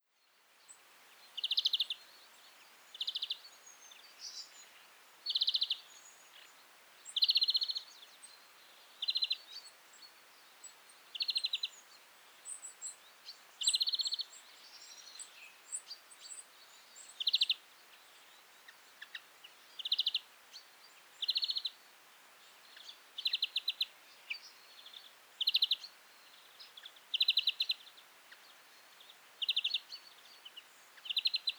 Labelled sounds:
European Greenfinch (Chloris chloris)
- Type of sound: call
- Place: Sääre, Saaremaa Parish, Saare County, Estonia
- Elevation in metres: 0
- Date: 2021-10-13 08:00